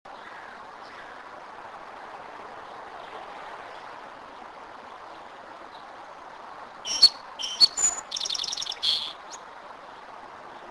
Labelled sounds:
Song Sparrow (Melospiza melodia)
- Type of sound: song
- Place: Hidden Hills, CA, United States
- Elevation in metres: 280
- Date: 2010-12-24 08:00
- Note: main song variation